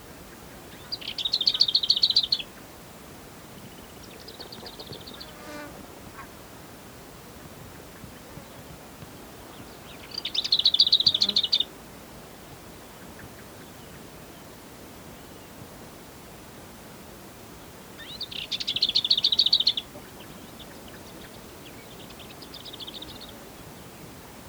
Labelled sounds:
Lesser Whitethroat (Curruca curruca)
- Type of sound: song